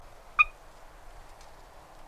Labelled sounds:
Sora (Porzana carolina)
- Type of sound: call
- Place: Salton Sea, CA, United States
- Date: 2007-02-14 16:10
- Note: ID certainty 100%. (Archiv. tape 500 side A track 101 seq. A)